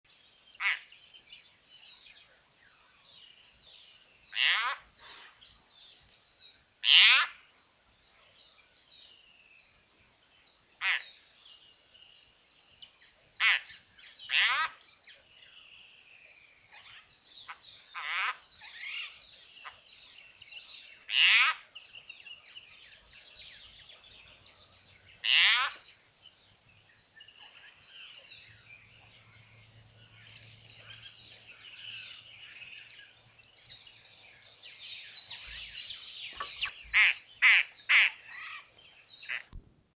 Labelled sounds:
Broad-billed Roller (Eurystomus glaucurus)
- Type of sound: call
- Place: South Luangwa National Park, Zambia
- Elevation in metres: 510
- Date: 2005-11-28 09:00